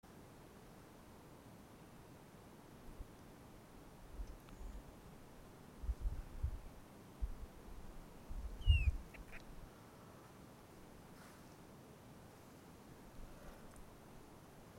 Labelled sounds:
Azores Bullfinch (Pyrrhula murina)
- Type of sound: call
- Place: São Miguel, Azores, Portugal
- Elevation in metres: 800
- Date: 2014-09-29 11:00
- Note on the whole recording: Calls of a bird perched close to us. Several other birds feeding nearby in a clearing on native bushes